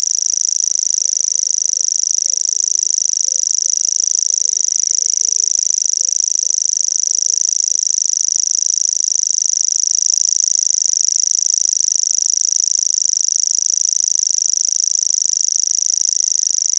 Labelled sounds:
Common Grasshopper Warbler (Locustella naevia)
- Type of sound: song